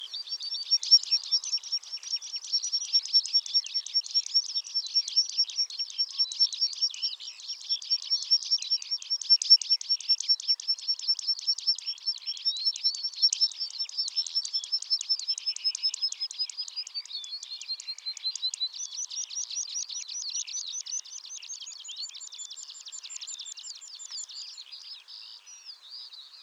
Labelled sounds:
Meadow Pipit (Anthus pratensis)
- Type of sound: song
- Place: Chavenay, Yvelines, Île-de-France, France
- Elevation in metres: 130
- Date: 2020-05-02 11:00